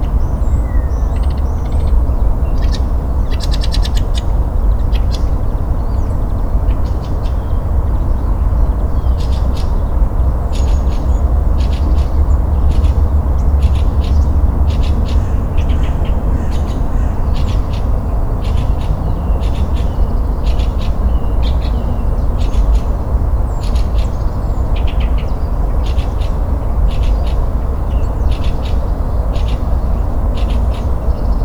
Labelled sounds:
Fieldfare (Turdus pilaris)
- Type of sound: call
- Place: Dziki Park Angielski na Gocławiu (near Warszawa), Warszawa, Mazowieckie, Poland
- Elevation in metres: 80
- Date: 2024-03-26 05:30